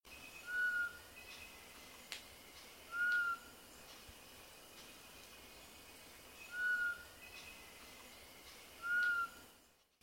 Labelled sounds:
White-tailed Alethe (Alethe diademata)
- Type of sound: song
- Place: Parc National d'Azagny, Ivory Coast
- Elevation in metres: 10
- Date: 2017-04-30 10:00